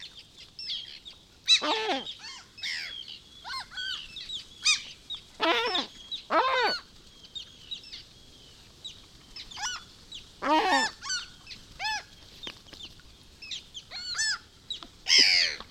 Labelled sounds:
Great Black-backed Gull (Larus marinus)
- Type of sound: call